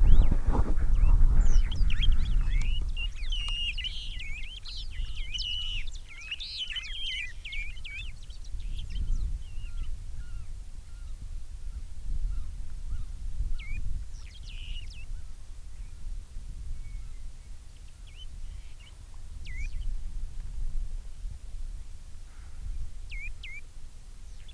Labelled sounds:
Yellow-rumped Marshbird (Pseudoleistes guirahuro)
- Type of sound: song